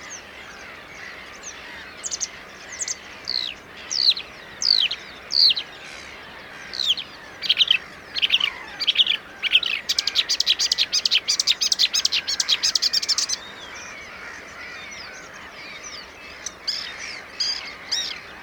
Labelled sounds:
Marsh Warbler (Acrocephalus palustris)
- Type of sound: song